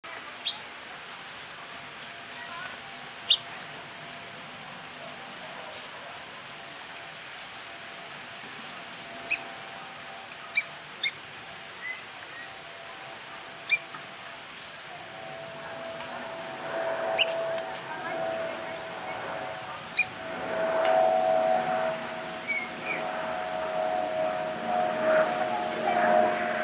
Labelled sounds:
Seven-colored Tanager (Tangara fastuosa)
- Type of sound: alarm call, song
- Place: Camaragibe, Pernambuco, Brazil
- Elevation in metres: 120
- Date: 2018-08-03 15:59